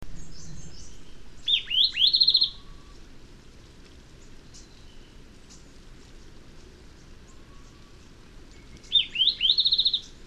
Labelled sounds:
Mishmi Wren-Babbler (Spelaeornis badeigularis)
- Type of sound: song
- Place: Mayodia Pass, Arunachal Pradesh, India
- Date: 2006-03-17